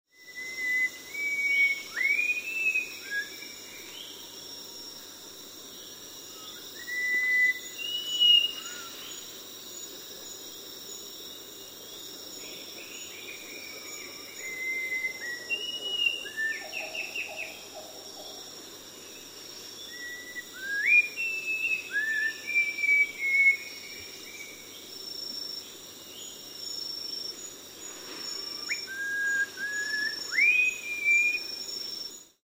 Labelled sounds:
Sooty-capped Babbler (Malacopteron affine)
- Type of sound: song
- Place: Danum Valley Field Centre, Danum Valley, Sabah, Borneo, Malaysia
- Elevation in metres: 160
- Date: 2019-07-02 06:00